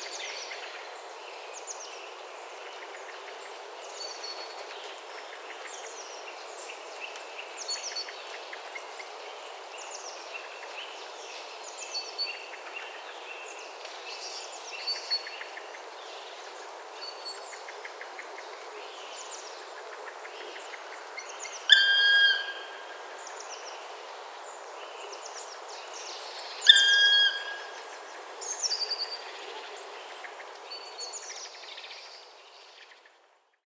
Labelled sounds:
Black Woodpecker (Dryocopus martius)
- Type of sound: call